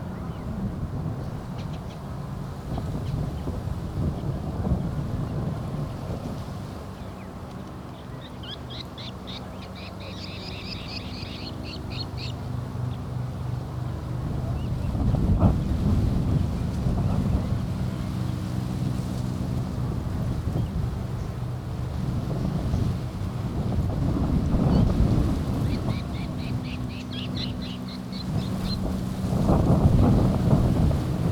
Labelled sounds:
Scissor-tailed Kite (Chelictinia riocourii)
- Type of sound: call